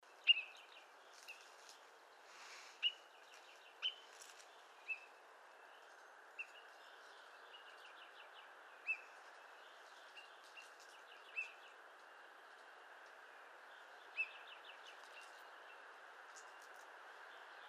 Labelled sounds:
Greater Pewee (Contopus pertinax)
- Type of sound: call, rattle, song
- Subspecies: pertinax
- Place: Mesa El Campanero, Yécora, Sonora, Mexico
- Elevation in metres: 2100
- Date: 2018-05-16 05:26
- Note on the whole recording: primary bird calling from perches low inside woodland, 1-2 m up; a couple of unusual little growl-rattles after 0:31 and, better, 0:55; the other bird higher up, sallying in the background at medium height; louder after 0:35